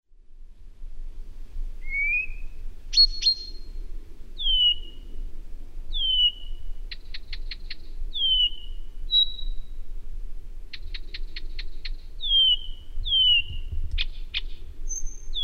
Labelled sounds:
Blyth's Reed Warbler (Acrocephalus dumetorum)
- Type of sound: song
- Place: Kalø Biological Station, Rønde, Denmark
- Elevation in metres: 90
- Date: 2008-07-02
- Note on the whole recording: Very rare in Denmark - invasion to Western Eur in 2008.Digitally recorded with parabola, M-Audio and Core